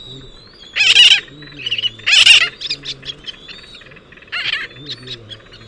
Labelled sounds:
Sooty Tern (Onychoprion fuscatus)
- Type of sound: call
- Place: Grand Anse Praslin, Seychelles
- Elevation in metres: 30
- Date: 2017-10-24 09:30